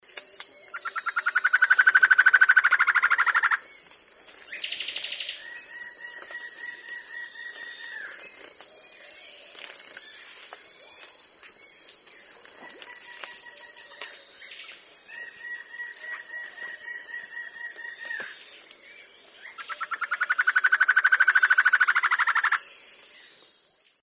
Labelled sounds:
Amazonian Antshrike (Thamnophilus amazonicus)
- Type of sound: song
- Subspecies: amazonicus
- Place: Rio Javarí. Lago Santo Antonio, Peru
- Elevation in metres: 80
- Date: 2003-09-20 06:30
- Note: Várzea forest beside ox-bow lake. Male